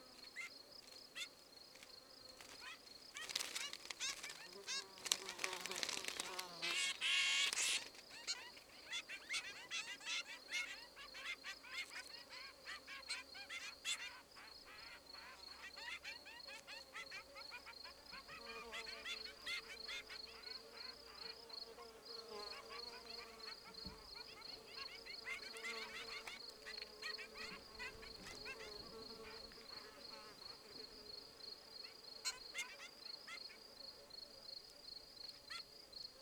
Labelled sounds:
Trumpeter Finch (Bucanetes githagineus)
- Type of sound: begging call, call
- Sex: female, male
- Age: juvenile
- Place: Boulemane Province, Fez-Meknès, Morocco
- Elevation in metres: 1300
- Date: 2019-05-12 08:00
- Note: Family with 4 juveniles